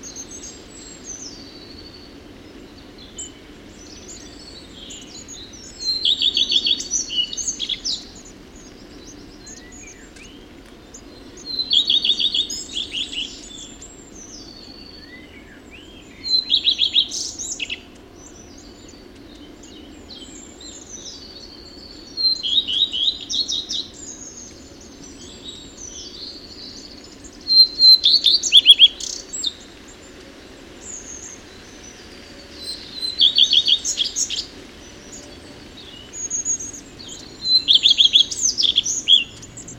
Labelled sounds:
Common Redstart (Phoenicurus phoenicurus)
- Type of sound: song